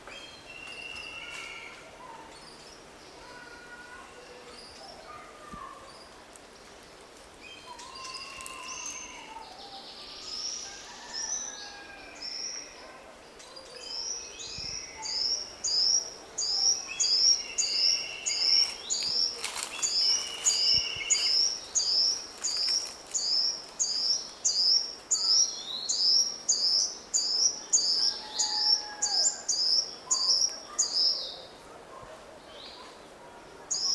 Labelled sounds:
Yellow-billed Kite (Milvus aegyptius)
- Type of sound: call